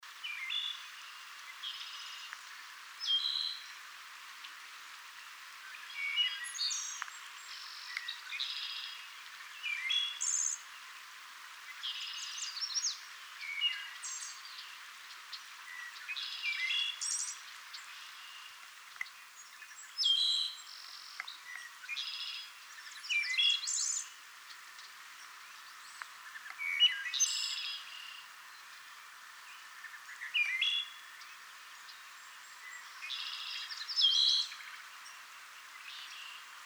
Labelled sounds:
Wood Thrush (Hylocichla mustelina)
- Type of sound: song
- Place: Paint Creek Trail--Adams to Kern, Oakland County, Michigan, United States
- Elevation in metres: 280
- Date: 2016-05-10 08:00